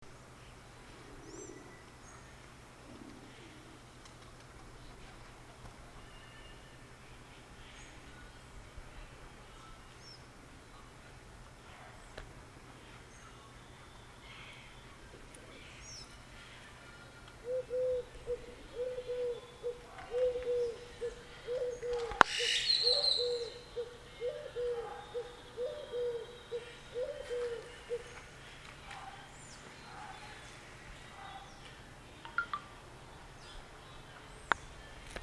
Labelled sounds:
Eurasian Collared Dove (Streptopelia decaocto)
- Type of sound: song
- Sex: male
- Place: Central Plaza, Gracias, Departamento de Lempira, Honduras
- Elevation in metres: 800
- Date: 2017-09-06 06:00
- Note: Eurasian Collared-Dove starts its song bout at 0:17. It was singing from an electricity pole right over my head